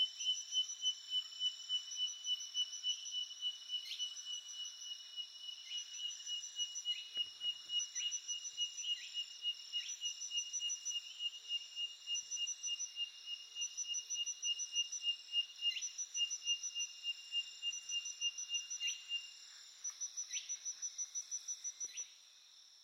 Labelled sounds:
Olive-green Camaroptera (Camaroptera chloronota)
- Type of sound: song